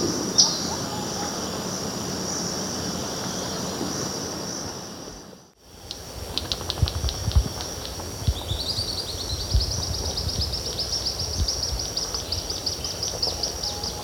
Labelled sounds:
Yellow-browed Tody-Flycatcher (Todirostrum chrysocrotaphum)